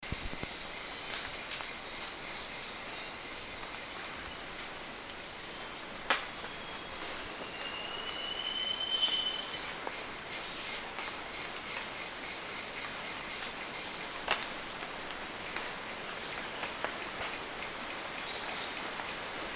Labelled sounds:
Meek's Pygmy Parrot (Micropsitta meeki)
- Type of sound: call
- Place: Manus Island, Admiralty Islands, Bismarck Archipelago, Papua New Guinea
- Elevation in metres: 60
- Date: 2008-09-04 11:00
- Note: calling from perch